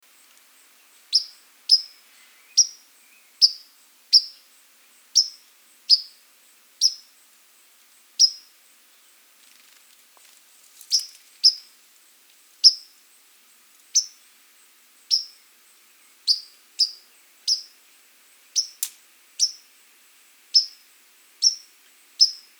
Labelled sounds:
White-throated Sparrow (Zonotrichia albicollis)
- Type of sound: call
- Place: West Chicago, DuPage County, Illinois, United States
- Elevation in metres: 240
- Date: 2017-10-19 12:23